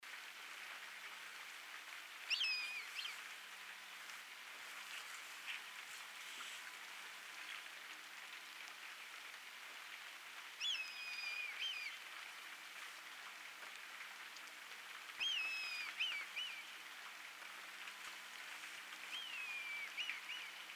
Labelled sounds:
Red Kite (Milvus milvus)
- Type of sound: flight call
- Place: Argaty Red Kites (near Argaty), Stirling, Scotland, United Kingdom
- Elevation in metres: 110
- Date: 2022-11-03 14:18